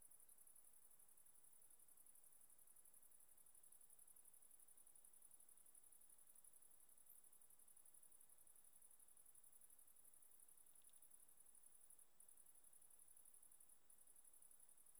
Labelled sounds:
Tessellana tessellata
- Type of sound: calling song
- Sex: male
- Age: adult
- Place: (Aragon – Huesca); Pedruel; road verge, 25VII2021 loc 1, Spain
- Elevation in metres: 635
- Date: 2021-07-25 23:28